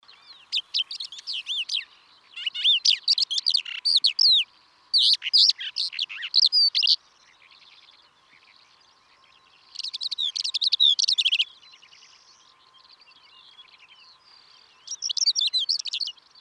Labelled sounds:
Calandra Lark (Melanocorypha calandra)
- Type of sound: song
- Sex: male
- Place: Timoneda d'Alfés, Lleida, Catalonia, Spain
- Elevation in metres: 190
- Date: 2018-05-12 10:40
- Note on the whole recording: Song of a perched individual. This song is less continous and shorter than the song flight